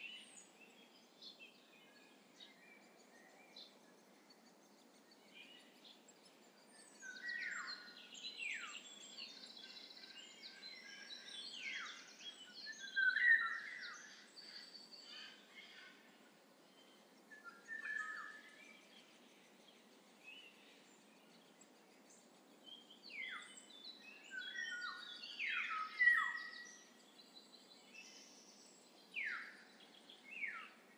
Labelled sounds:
Eurasian Golden Oriole (Oriolus oriolus)